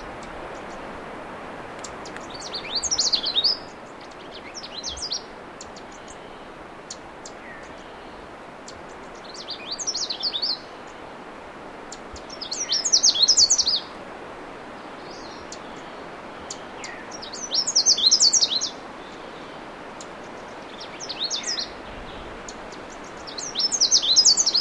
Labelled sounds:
Canada Warbler (Cardellina canadensis)
- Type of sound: song